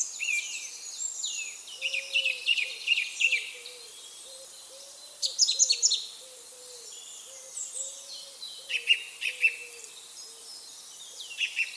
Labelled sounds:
Song Thrush (Turdus philomelos)
- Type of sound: song